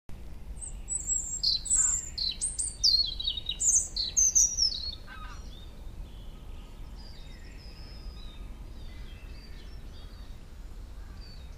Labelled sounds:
European Robin (Erithacus rubecula)
- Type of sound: song
- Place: Brandenburg (near Spreenhagen), Brandenburg, Germany
- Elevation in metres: 40
- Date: 2017-03-12 06:20